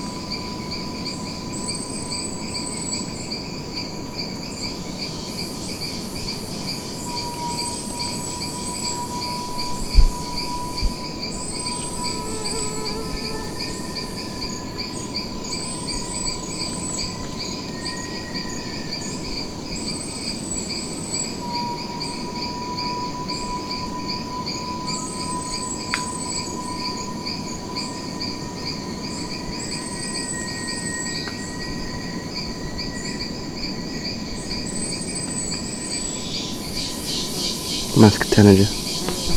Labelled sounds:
Masked Tanager (Stilpnia nigrocincta)
- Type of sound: song